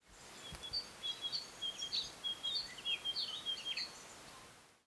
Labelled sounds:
Great Tit (Parus major)
- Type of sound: song
- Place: Moncarapacho, Olhão, Faro District, Portugal
- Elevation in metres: 140
- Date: 2023-11-25 10:22